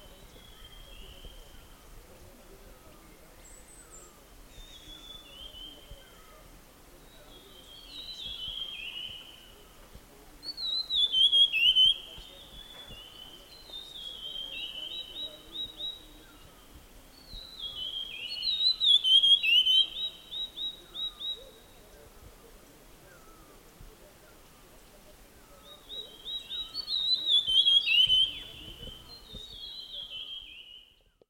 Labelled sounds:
Beautiful Sibia (Heterophasia pulchella)